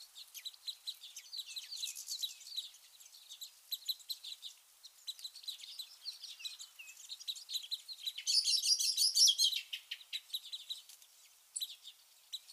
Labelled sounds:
Red Crossbill (Loxia curvirostra)